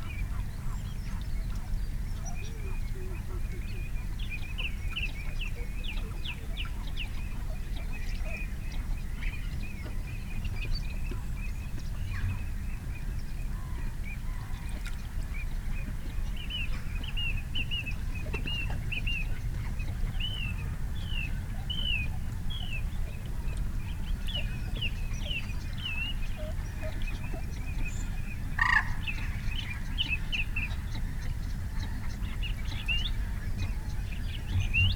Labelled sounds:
Song Thrush (Turdus philomelos)
- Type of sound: song